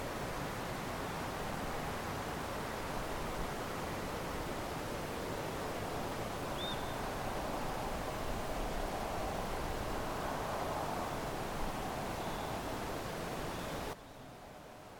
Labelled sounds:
Eurasian Oystercatcher (Haematopus ostralegus)
- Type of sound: nocturnal flight call
- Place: Wimborne Dorset, United Kingdom
- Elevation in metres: 20
- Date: 2021-03-15 00:00
- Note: Could anyone please point me in the right direction of this single call, I thought perhaps a Common Sandpiper but really have no idea. I have now found out that this is a single call from a Haematopus ostralegus